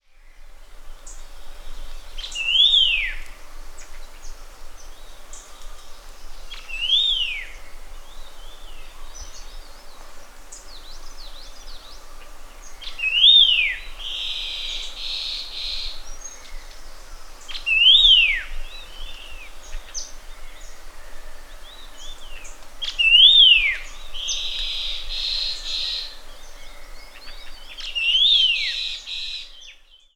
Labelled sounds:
Scaly Laughingthrush (Trochalopteron subunicolor)
- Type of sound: call, song
- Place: Fakim, Kiphire, Nagaland, India
- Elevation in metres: 2600
- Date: 2015-04-12 09:30
- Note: Range expansion to the South Assam (Naga) Hills. Subsp subunicolor or possible new subspecies to science?